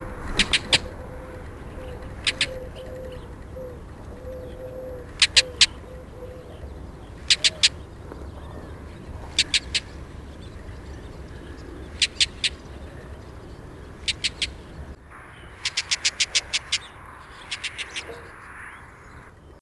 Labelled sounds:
Lesser Grey Shrike (Lanius minor)
- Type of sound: call
- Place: Zona Poponaio, Grosseto, Italy
- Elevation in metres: 10
- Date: 2007-07-21